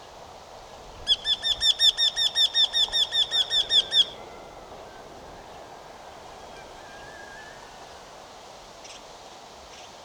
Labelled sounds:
Eurasian Wryneck (Jynx torquilla)
- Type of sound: song